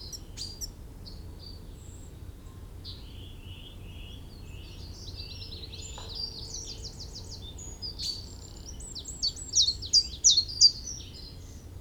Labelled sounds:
Common Chiffchaff (Phylloscopus collybita)
- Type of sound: song